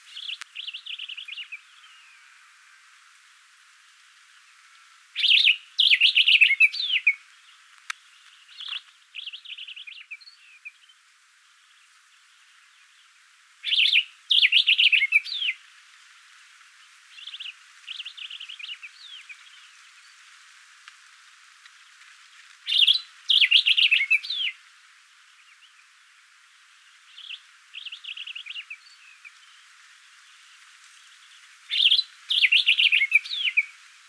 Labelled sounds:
Sombre Greenbul (Andropadus importunus)
- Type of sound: song
- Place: Jozani Forest NP, Kusini, Unguja South Region, Tanzania
- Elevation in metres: 20
- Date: 2021-01-20 11:32